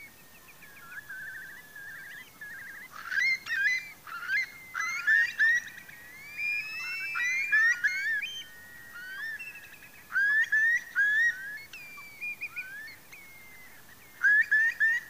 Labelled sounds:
Eurasian Curlew (Numenius arquata)
- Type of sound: nocturnal flight call